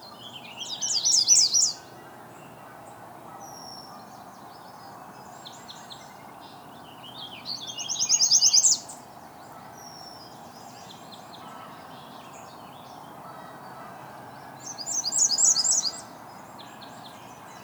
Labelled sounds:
American Redstart (Setophaga ruticilla)
- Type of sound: song